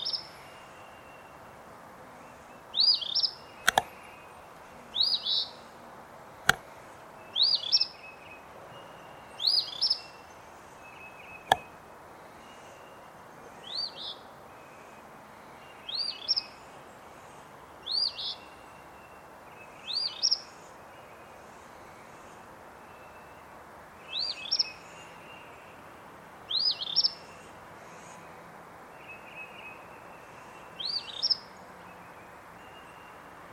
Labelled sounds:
Eastern Phoebe (Sayornis phoebe)
- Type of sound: song